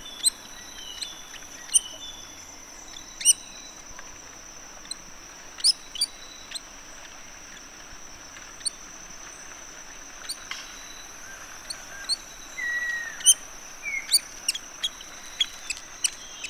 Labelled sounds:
Choco Woodpecker (Veniliornis chocoensis)
- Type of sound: call